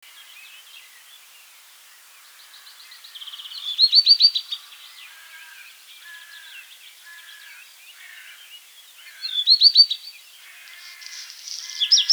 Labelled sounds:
Black Redstart (Phoenicurus ochruros)
- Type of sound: song
- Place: Söll, Rosenheim (near Gstadt), Oberbayern, Bayern, Germany
- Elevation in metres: 550
- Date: 2015-07-02 04:45